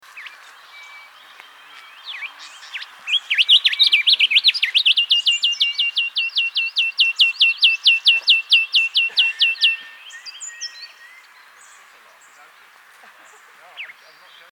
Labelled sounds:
Rufous Whistler (Pachycephala rufiventris)
- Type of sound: song
- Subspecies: rufiventris
- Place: Clunes, Hepburn Shire, Victoria, Australia
- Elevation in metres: 340
- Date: 2015-10-16 11:47